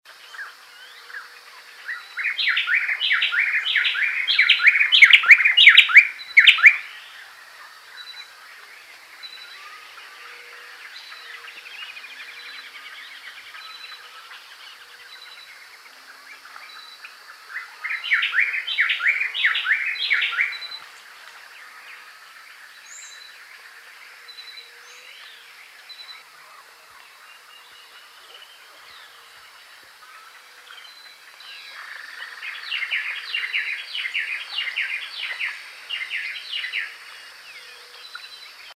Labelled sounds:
Buff-breasted Wren (Cantorchilus leucotis)
- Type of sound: duet
- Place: Rio Pixaim, Poconé, Mato Grosso, Brazil
- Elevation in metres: 120
- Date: 2004-07-10 07:06
- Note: DCB 476-18j